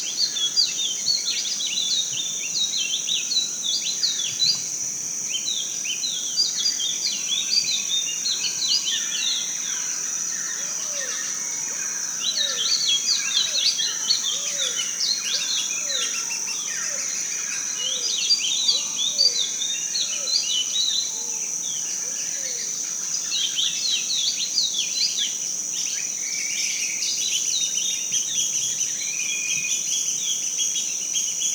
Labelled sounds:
Ashy-bellied White-eye (Zosterops citrinella)
- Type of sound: song